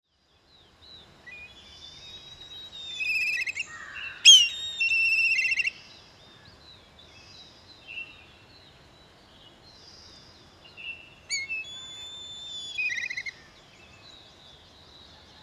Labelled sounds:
Black Kite (Milvus migrans)
- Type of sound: call
- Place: National Centre for Biological Sciences (NCBS), GKVK Campus, Karnataka, India
- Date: 2019-04-01 6:12